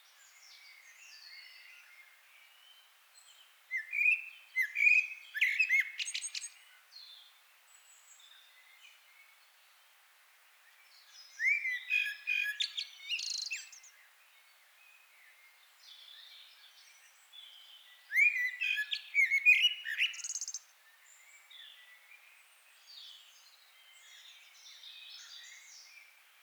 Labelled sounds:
Common Blackbird (Turdus merula)
- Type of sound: song